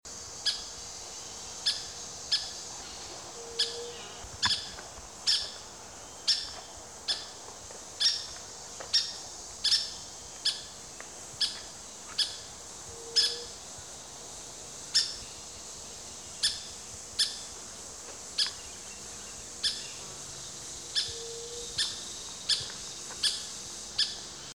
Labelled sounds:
Streaked Flycatcher (Myiodynastes maculatus)
- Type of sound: call
- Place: Summit Gardens, Panama
- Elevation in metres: 100
- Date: 2002-08-03